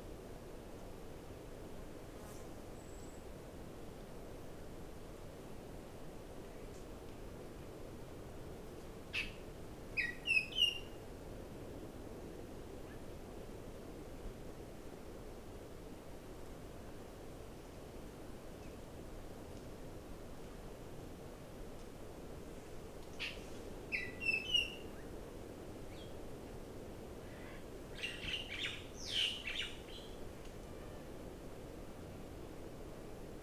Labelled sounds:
Cook Reed Warbler (Acrocephalus kerearako)